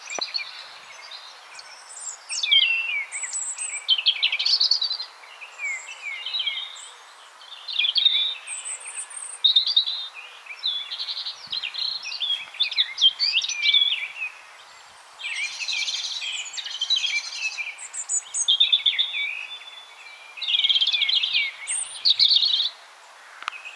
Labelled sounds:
European Robin (Erithacus rubecula)
- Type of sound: song
- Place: Rearsby, Leicestershire, England, United Kingdom
- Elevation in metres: 70
- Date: 2020-04-03 17:02
- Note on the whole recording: Comments: Two birds singing in the recording. Recording modifications: HPF 1000 Hz, 12 dB; normalised peak amplitude to -3.0 dB. Modified using Audacity. Recorded using Olympus LS-P1. Habitat (inc. vegetation and level): Hedgerow with interspersed trees, bordering gardens. The loudest bird on a willow tree. Behaviour: Singing while perched. Sex (with ID cues): N/A. Weather and other conditions: N/A. Comments on other birds: Song Thrush singing throughout